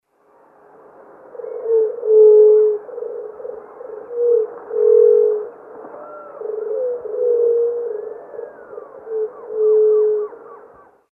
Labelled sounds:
White-tipped Dove (Leptotila verreauxi)
- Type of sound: song
- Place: Lobos, Buenos Aires, Argentina
- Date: 1978-10-14